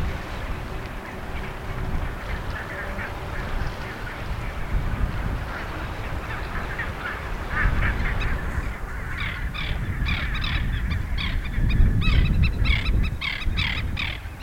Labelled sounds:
Antarctic Tern (Sterna vittata)